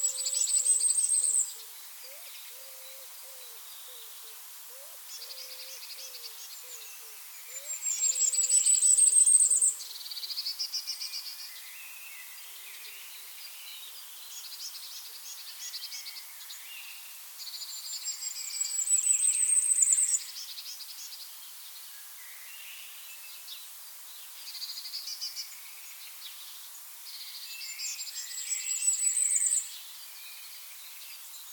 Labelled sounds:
Common Firecrest (Regulus ignicapilla)